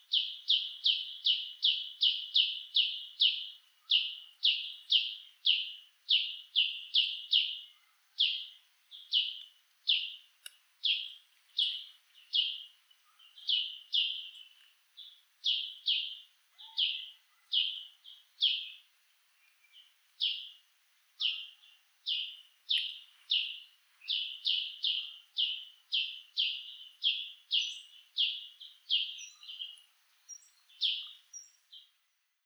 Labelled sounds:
Black-headed Bulbul (Brachypodius melanocephalos)
- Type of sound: call